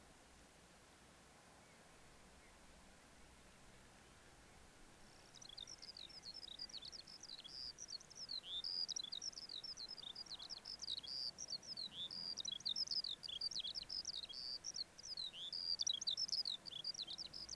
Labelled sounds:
Eurasian Skylark (Alauda arvensis)